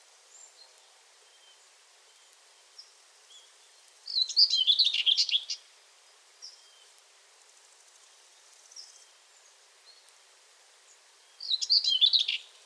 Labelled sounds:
Common Whitethroat (Curruca communis)
- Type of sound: song